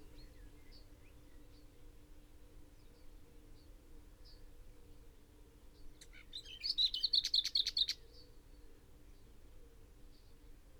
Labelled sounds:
Lesser Whitethroat (Curruca curruca)
- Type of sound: song